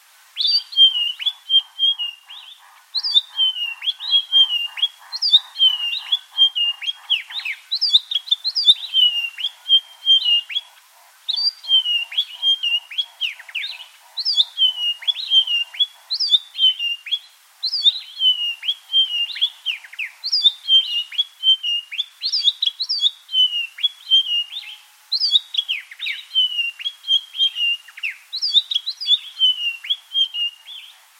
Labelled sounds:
White-browed Scrub Robin (Cercotrichas leucophrys)
- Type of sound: song
- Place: Port Alfred, Western District, Eastern Cape, South Africa
- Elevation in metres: 0
- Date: 2016-06-29 09:03